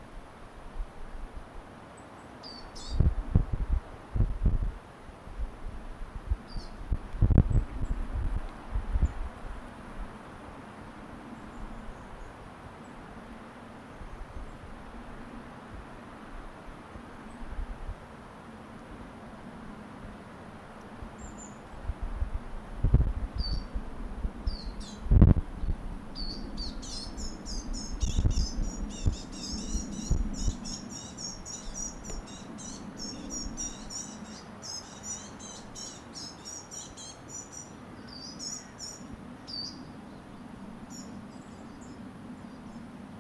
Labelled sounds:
Coal Tit (Periparus ater)
- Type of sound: call